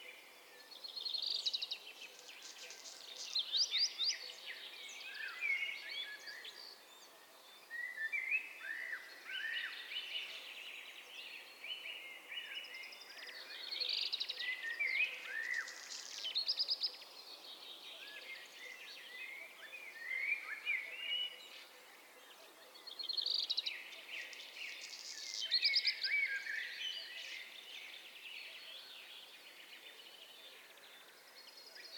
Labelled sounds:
Black Redstart (Phoenicurus ochruros)
- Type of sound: call, song, call fem, song male
- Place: Arrondissement de Saint-Claude (near Longchaumois), Jura, Bourgogne-Franche-Comté, France
- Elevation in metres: 900
- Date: 2022-05-30 06:00